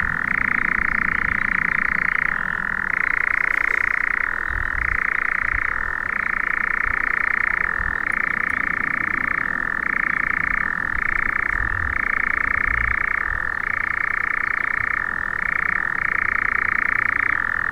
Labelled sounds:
European Nightjar (Caprimulgus europaeus)
- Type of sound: song